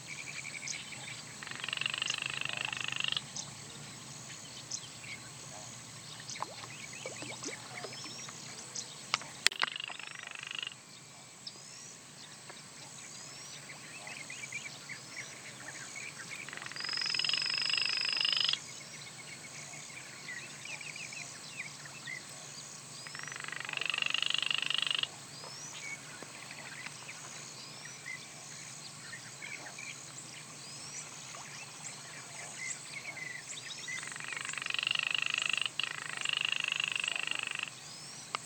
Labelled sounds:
Baillon's Crake (Zapornia pusilla)